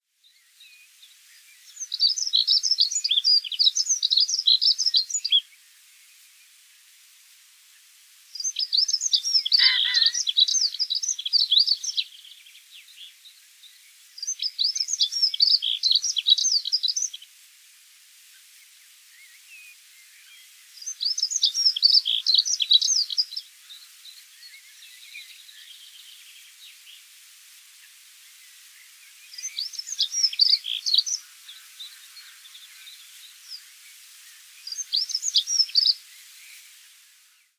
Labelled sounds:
Dunnock (Prunella modularis)
- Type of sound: song
- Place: Angelteich Ruesdorfer Moor, Heide, Schleswig-Holstein, Germany
- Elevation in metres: 0
- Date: 2013-05-01 05:58
- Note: Sound was trapped on a ditch with shrubs in wet meadows. Phasianus sounds strangely because of highpass filtering